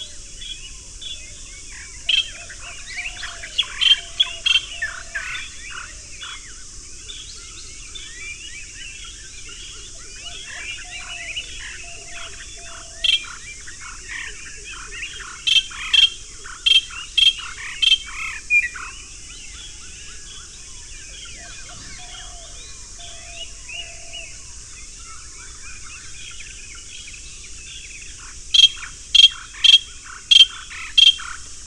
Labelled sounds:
Greater Racket-tailed Drongo (Dicrurus paradiseus)
- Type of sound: call